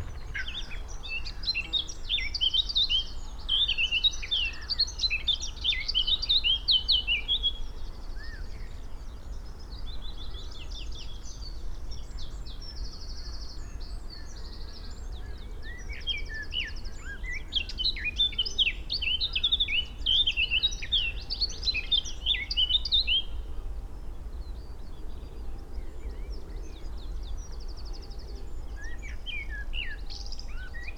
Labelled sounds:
Eurasian Blackcap (Sylvia atricapilla)
- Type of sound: song